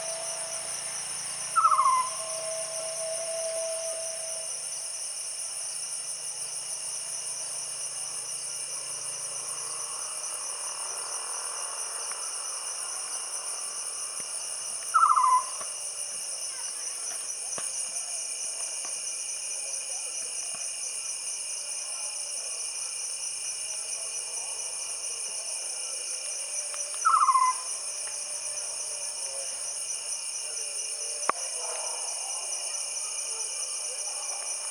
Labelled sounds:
African Scops Owl (Otus senegalensis)
- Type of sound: call